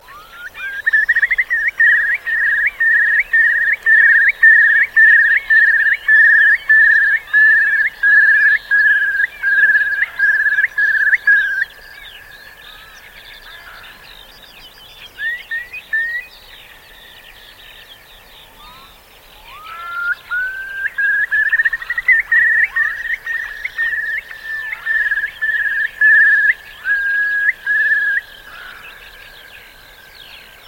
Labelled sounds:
Eurasian Curlew (Numenius arquata)
- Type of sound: song
- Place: Vuontee, Laukaa, Central Finland, Finland
- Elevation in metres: 90
- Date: 2008-04-17 07:00